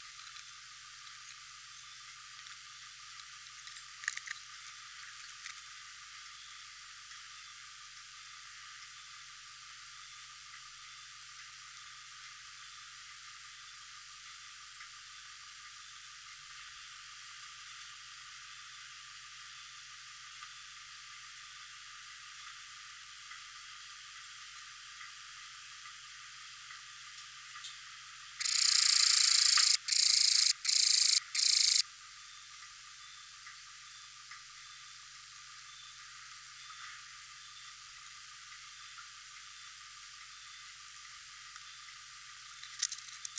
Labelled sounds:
Gavrogo Bush-cricket (Rhacocleis crypta)
- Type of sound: calling song